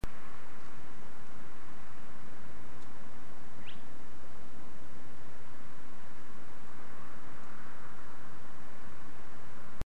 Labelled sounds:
Spotted Crake (Porzana porzana)
- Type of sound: nocturnal flight call
- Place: Daarle, Hellendoorn, Overijssel, Netherlands
- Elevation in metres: 10
- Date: 2021-05-01 22:15